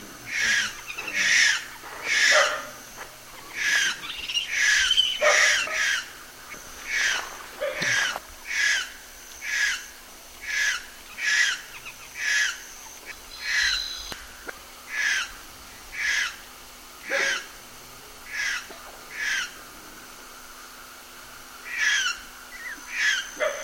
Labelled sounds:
Sulawesi Masked Owl (Tyto rosenbergii)
- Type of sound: call